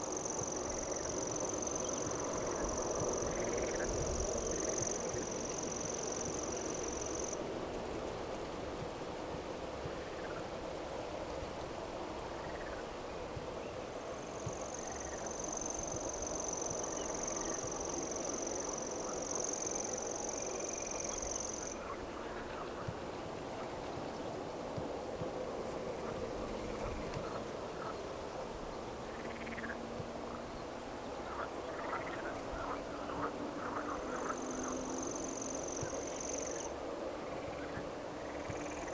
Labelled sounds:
Common Grasshopper Warbler (Locustella naevia)
- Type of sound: song